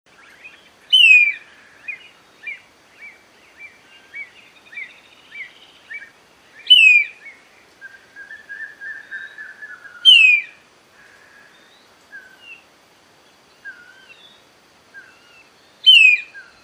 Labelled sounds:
Crane Hawk (Geranospiza caerulescens)
- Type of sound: song
- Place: Pousada Piuval, Transpantaneira km 12, Poconé, MT, Brazil
- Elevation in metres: 120
- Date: 2017-10-18 10:40